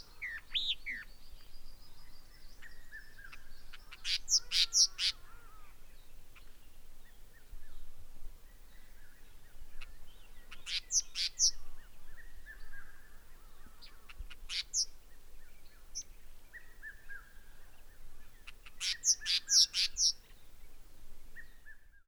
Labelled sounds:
Southern Black Tit (Melaniparus niger)
- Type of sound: call